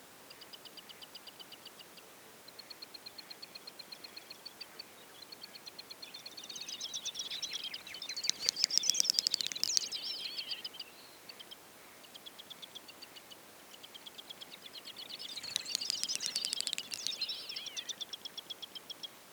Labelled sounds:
Great Snipe (Gallinago media)
- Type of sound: song
- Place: Gmina Narew (near Narew), Powiat hajnowski, podlaskie, Poland
- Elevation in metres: 140
- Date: 2020-05-08 21:30